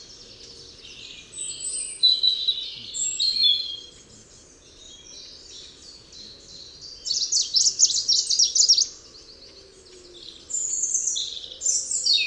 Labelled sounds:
Green Warbler (Phylloscopus nitidus)
- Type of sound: song